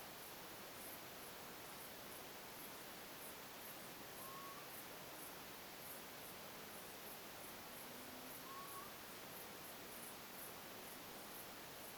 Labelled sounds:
Little Owl (Athene noctua)
- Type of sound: call